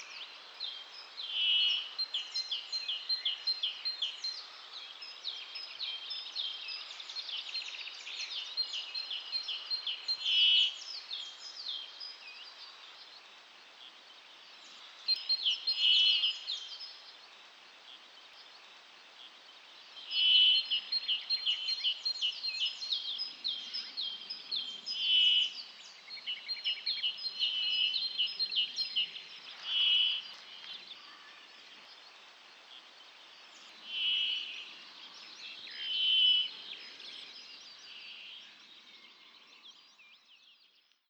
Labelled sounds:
Brambling (Fringilla montifringilla)